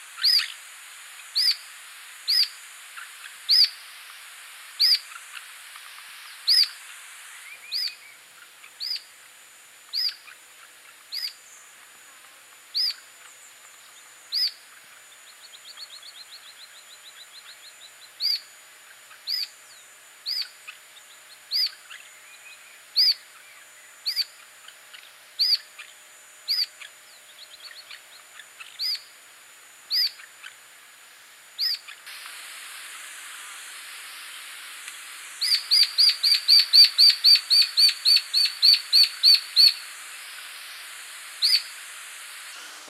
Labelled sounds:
Rough-legged Tyrannulet (Phyllomyias burmeisteri)